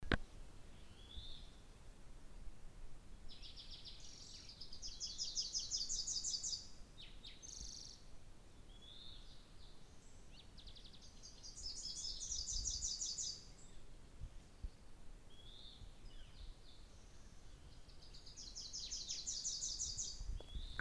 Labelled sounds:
Rufous-capped Warbler (Basileuterus rufifrons)
- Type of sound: song
- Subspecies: caudatus
- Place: Hunter Canyon, Cochise County, Arizona, United States
- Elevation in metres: 1900
- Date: 2016-07-24 09:00